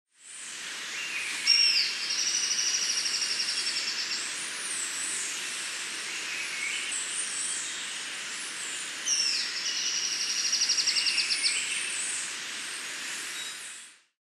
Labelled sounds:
Spot-crowned Woodcreeper (Lepidocolaptes affinis)
- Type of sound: song
- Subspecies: neglectus
- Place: Finca Lerida, Panama
- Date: 2015-03-04 06:00